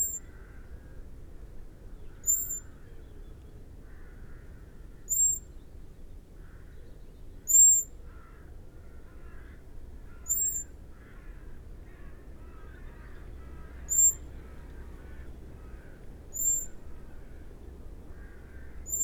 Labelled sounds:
Common Blackbird (Turdus merula)
- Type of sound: call